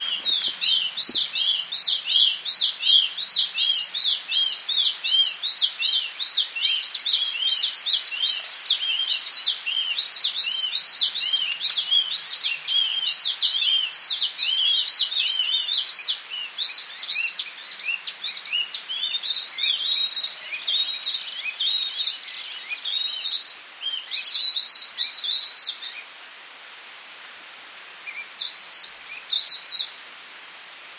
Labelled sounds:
Tropical Gnatcatcher (Polioptila plumbea)
- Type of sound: song
- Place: Kourou, Guatemala, French Guiana
- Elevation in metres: 10
- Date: 2018-11-20 10:00